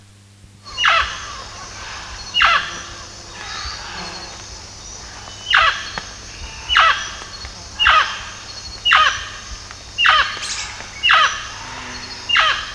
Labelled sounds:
Southern Mealy Amazon (Amazona farinosa)
- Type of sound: call
- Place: Madidi National Park, Bolivia
- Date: 2001-11-30